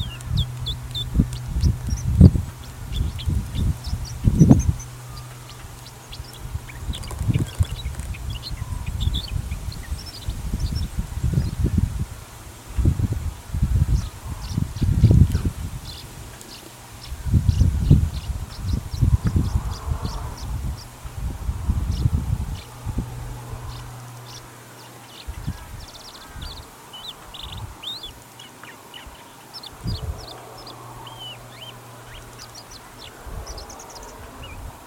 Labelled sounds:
Horsfield's Bush Lark (Mirafra javanica)
- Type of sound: song